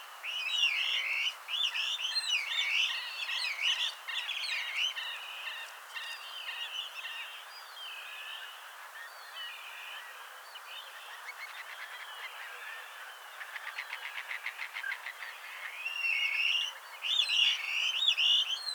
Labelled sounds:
Plumbeous Rail (Pardirallus sanguinolentus)